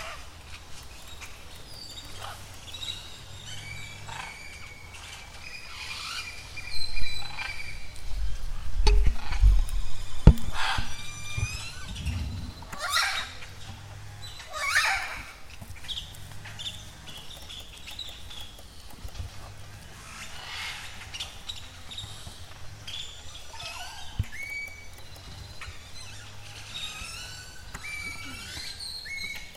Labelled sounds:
Great-tailed Grackle (Quiscalus mexicanus)
- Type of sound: call